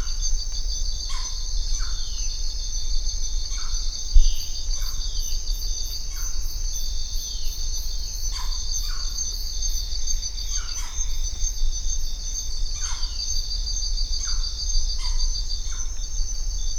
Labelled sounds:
Stresemann's Bristlefront (Merulaxis stresemanni)
- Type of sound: call